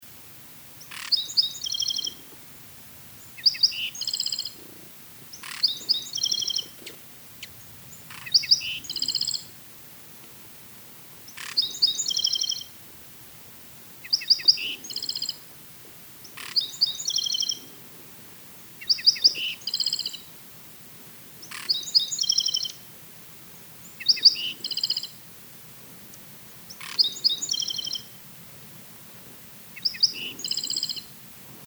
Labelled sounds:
Black-throated Sparrow (Amphispiza bilineata)
- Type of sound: song
- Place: s of Barstow, San Bernardino County, California, United States
- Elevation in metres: 1200
- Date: 2018-03-07 08:38